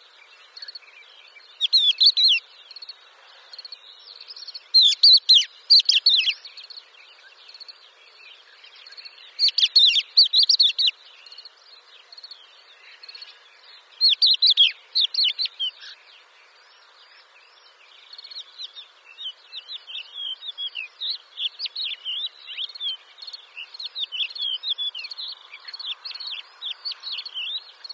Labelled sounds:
Crested Lark (Galerida cristata)